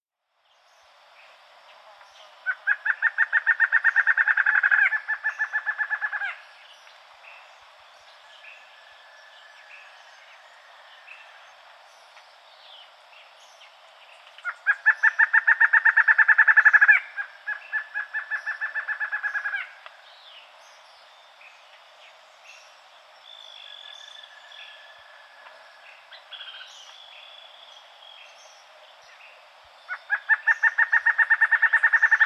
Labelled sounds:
Lined Antshrike (Thamnophilus tenuepunctatus)
- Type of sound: song
- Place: Abra Patricia road, San Martín, Peru
- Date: 2008-01-04 11:00
- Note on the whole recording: ID certainty 100%. (Archiv. tape 526 side A track 28 seq. A)